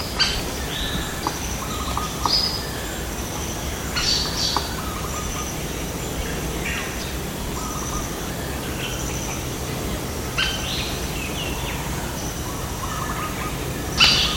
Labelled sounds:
Laced Woodpecker (Picus vittatus)
- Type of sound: call
- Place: Kuala Selangor, Selangor, Malaysia
- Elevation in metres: 20
- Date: 2014-07-23 08:00